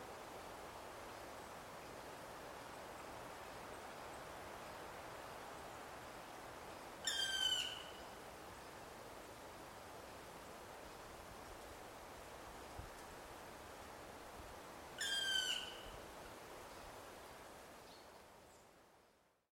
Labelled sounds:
Black Woodpecker (Dryocopus martius)
- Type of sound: call